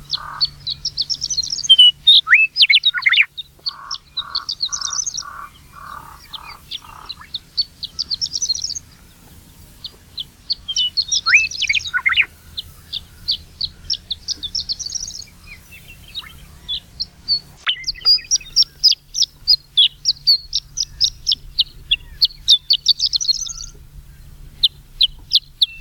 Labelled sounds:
Horned Lark (Eremophila alpestris)
- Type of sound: song